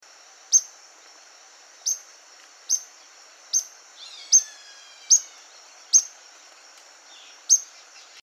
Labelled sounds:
Spotted Tody-Flycatcher (Todirostrum maculatum)
- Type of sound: call
- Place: Oceania, Madre de Dios, Peru
- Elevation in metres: 250
- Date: 2009-10-28 09:50